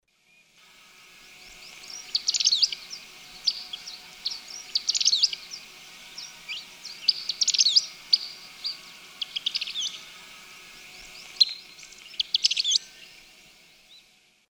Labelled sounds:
Snowy-throated Kingbird (Tyrannus niveigularis)
- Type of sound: dawn song
- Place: Tumbes: NE of Tumbes, Peru
- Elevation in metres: 5